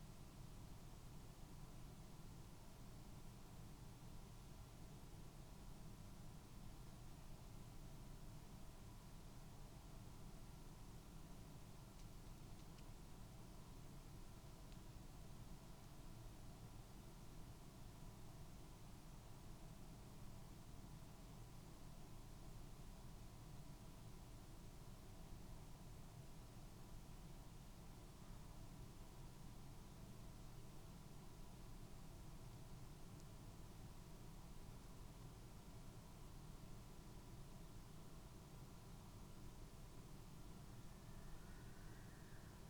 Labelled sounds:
Tawny Owl (Strix aluco)